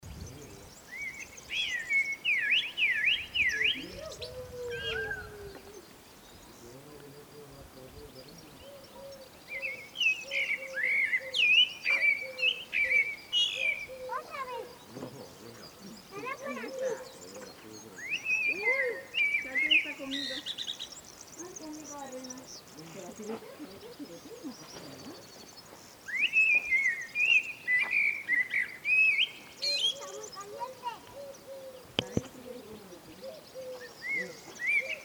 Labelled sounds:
Common Blackbird (Turdus merula)
- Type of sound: song
- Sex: male
- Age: adult
- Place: Monfragüe (near Torrejón el Rubio), Cáceres, Extremadura, Spain
- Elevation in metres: 300
- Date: 2022-04-02 18:11